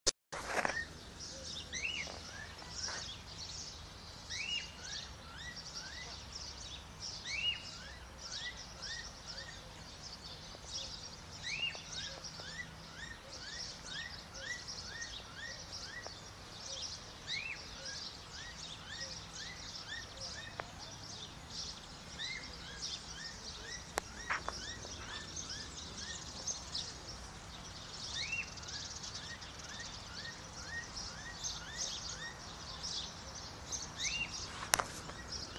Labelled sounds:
Cockatiel (Nymphicus hollandicus)
- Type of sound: song
- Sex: male
- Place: parque amate, sevilla, andalucía, Spain
- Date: 2015-05-08